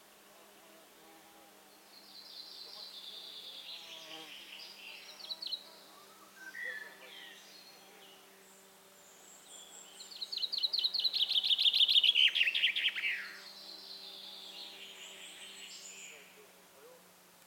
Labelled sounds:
Common Chaffinch (Fringilla coelebs)
- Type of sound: song